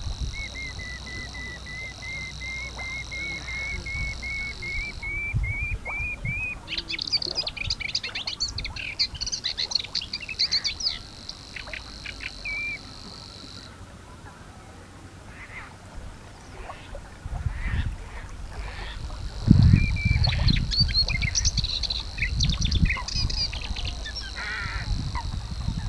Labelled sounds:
Moustached Warbler (Acrocephalus melanopogon)
- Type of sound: song